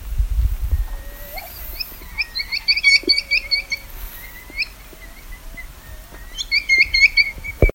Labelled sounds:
White-headed Petrel (Pterodroma lessonii)
- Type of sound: nocturnal flight call, song
- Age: adult
- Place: Mayes, France
- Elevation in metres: 40
- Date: 2020-02-14 22:00
- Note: Bird flying and displaying overhead at night